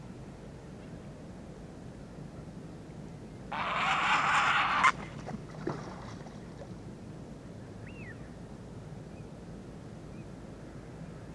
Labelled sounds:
Grey Heron (Ardea cinerea)
- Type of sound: nocturnal flight call, screech
- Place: Ballyvoge, Cork, County Cork, Ireland
- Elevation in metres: 50
- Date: 2022-03-09 03:00